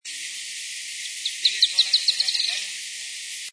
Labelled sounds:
Firewood-gatherer (Anumbius annumbi)
- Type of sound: song
- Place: Establecimiento Los Picazos, Tres Marias, Formosa, Argentina
- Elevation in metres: 60
- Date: 2006-06-12